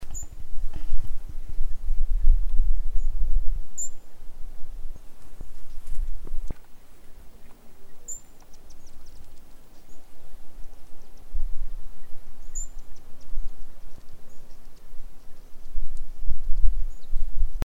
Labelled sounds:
Buffy Helmetcrest (Oxypogon stuebelii)
- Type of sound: call
- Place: Nevado del Ruiz, Colombia
- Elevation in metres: 4100
- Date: 2017-01-20 07:00